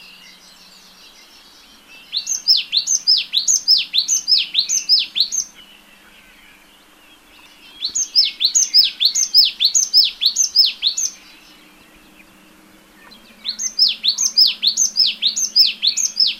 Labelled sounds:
Cinereous Tit (Parus cinereus)
- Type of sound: song
- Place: Pattipola area, Sri Lanka
- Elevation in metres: 1900
- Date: 2007-03-11 05:45
- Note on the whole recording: One in low trees next to Pattipola entrance gate, at km 21-22, at first light